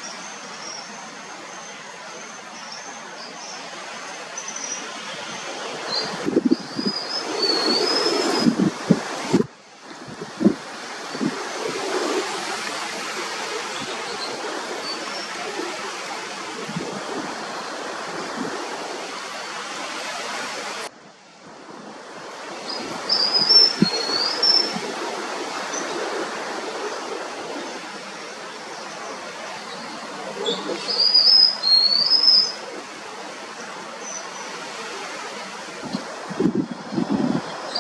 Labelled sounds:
White-naped Xenopsaris (Xenopsaris albinucha)